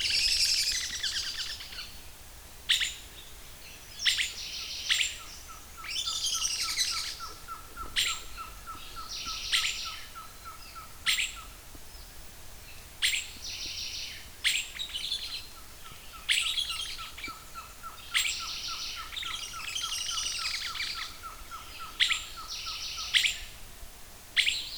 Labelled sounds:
Streaked Flycatcher (Myiodynastes maculatus)